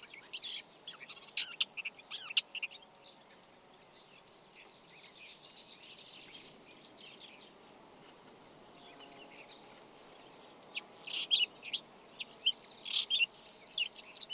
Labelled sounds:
Red-backed Shrike (Lanius collurio)